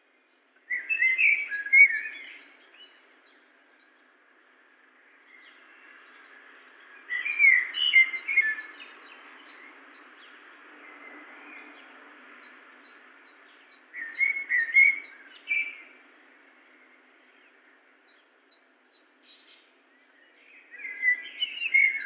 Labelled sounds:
Common Blackbird (Turdus merula)
- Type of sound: song